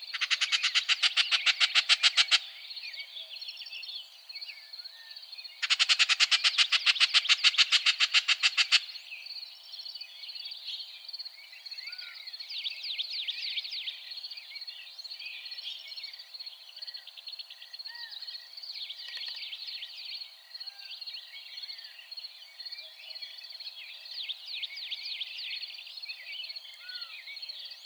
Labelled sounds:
Bullock's Oriole (Icterus bullockii)